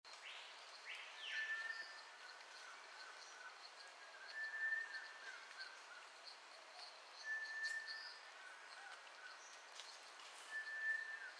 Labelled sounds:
Cinereous Tinamou (Crypturellus cinereus)
- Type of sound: song
- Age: adult
- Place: below Sadiri Lodge, Bolivia
- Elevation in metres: 500
- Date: 2023-11-05 08:31
- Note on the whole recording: not seen; probably not Barltett's, but did not sound as sharp as most Cinereous (but it does not speed up)